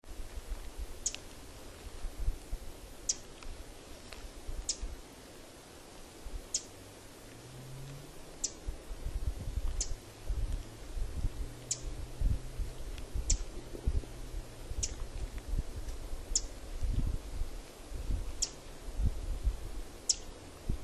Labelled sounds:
Pacific Wren (Troglodytes pacificus)
- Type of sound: call
- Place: Babbington Hill, East Sooke Regional Park, Vancouver Island, BC, Canada
- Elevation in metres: 180
- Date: 2011-10-01 16:30